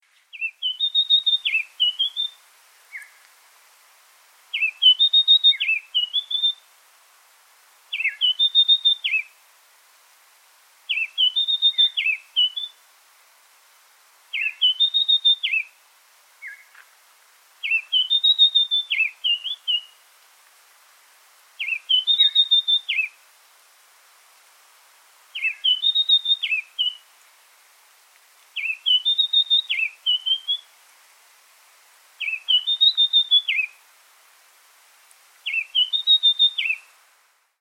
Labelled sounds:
White-browed Scrub Robin (Cercotrichas leucophrys)
- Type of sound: song
- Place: Near Shaw Park, Bathurst district, Eastern Cape, South Africa
- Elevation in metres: 280
- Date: 2021-07-07 11:30